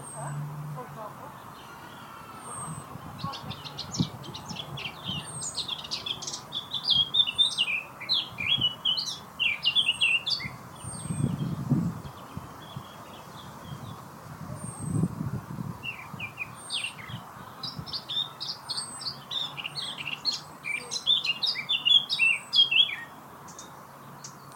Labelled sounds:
Eurasian Blackcap (Sylvia atricapilla)
- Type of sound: song
- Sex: male
- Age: adult
- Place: Great Britain (near Wembley), Greater London, England, United Kingdom
- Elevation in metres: 50
- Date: 2021-03-30 14:00